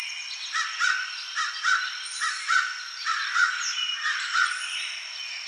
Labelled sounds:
American Crow (Corvus brachyrhynchos)
- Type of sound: call
- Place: Hendrix Habitat - Fairview, Williamson County, Tennessee, United States
- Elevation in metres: 260
- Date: 2020-06-29 06:00